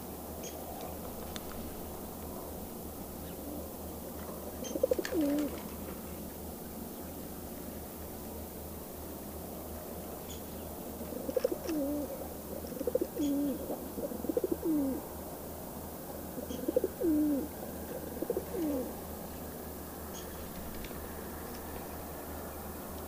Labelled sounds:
Rock Dove (Columba livia)